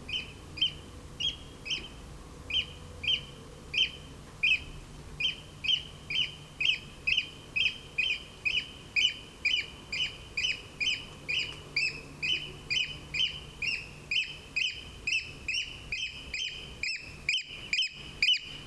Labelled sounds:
Eurasian Oystercatcher (Haematopus ostralegus)